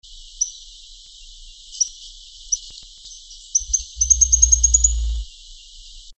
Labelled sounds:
Cattle Tyrant (Machetornis rixosa)
- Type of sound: call, song
- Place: Embrapa Soja, Londrina - PR, Brazil
- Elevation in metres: 600
- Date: 2009-07-28 14:50